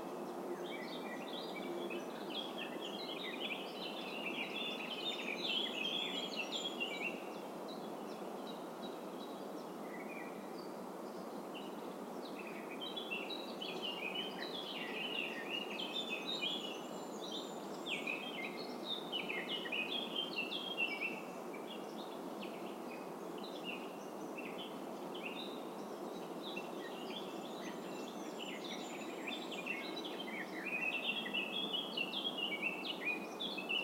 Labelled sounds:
Eurasian Blackcap (Sylvia atricapilla)
- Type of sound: song